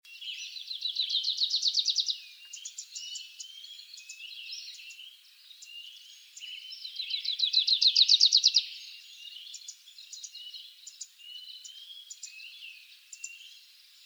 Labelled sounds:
Grace's Warbler (Setophaga graciae)
- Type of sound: call, dawn song
- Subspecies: graciae
- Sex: male
- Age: adult
- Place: Twilight Campground, Pinaleno Mountains, Graham County, Arizona, United States
- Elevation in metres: 2300
- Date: 2020-06-12 04:58
- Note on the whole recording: song at dawn with chips from canopy of 25-30 m big pines; not seen; interval shortened at 1:01